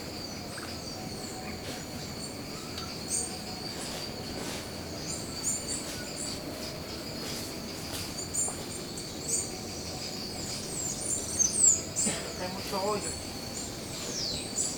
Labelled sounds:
Bananaquit (Coereba flaveola)
- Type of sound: song